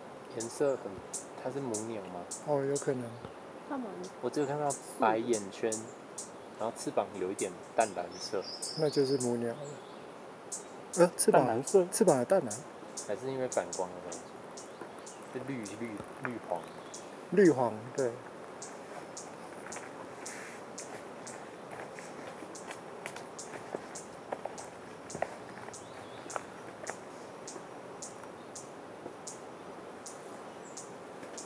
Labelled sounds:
Fire-breasted Flowerpecker (Dicaeum ignipectus)
- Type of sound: call